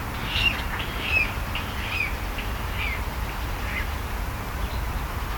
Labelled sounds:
Water Rail (Rallus aquaticus)
- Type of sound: call
- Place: Zagreb, City of Zagreb, Croatia
- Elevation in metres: 110
- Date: 2022-10-06 10:00